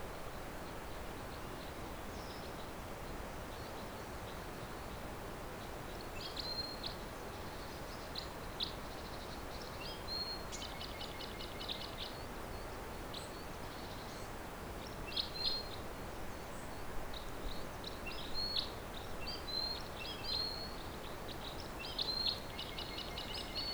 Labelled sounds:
Red Crossbill (Loxia curvirostra)
- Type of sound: song
- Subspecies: curvirostra
- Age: adult
- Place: Partizánska Ľupča, Liptovský Mikuláš, Žilinský kraj, Slovakia
- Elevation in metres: 1000
- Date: 2013-07-30 05:15
- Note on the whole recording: Not modified. Edge of a small mountain village with tall spruce trees